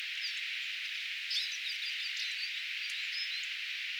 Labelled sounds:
Eurasian Siskin (Spinus spinus)
- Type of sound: call
- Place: Baikal Ringing Station, Tankhoy, Irkutsk, Russian Federation
- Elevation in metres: 440
- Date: 2018-05-18 05:42